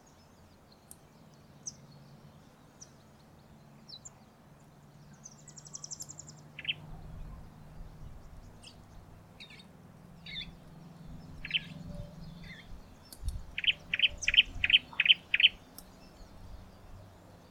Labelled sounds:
Yellow-breasted Apalis (Apalis flavida)
- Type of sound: song